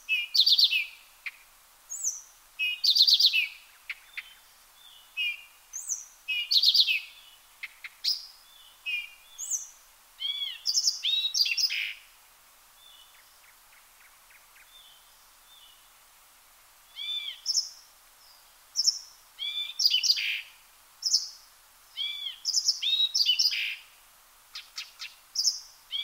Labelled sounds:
Blyth's Reed Warbler (Acrocephalus dumetorum)